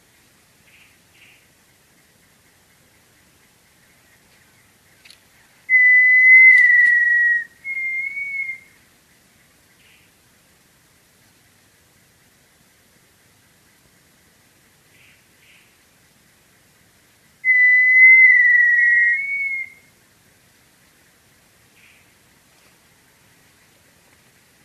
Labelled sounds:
Little Tinamou (Crypturellus soui)
- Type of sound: song
- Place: Sinnamary, piste de l'Anse, French Guiana
- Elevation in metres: 10
- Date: 2015-09-20 08:30
- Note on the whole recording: duet triggered by a short playback, after one individual was seen crossing the trail. Both birds immediately engaged in a duet, ca.10m apart, 'male' (supposed) first. 'Male' song is the louder, trembling song, 'female' answers with the softer, rising note. After a short silence, the 'female' once uttered a rising series of trembling notes, then both resumed duetting. Unmodified recording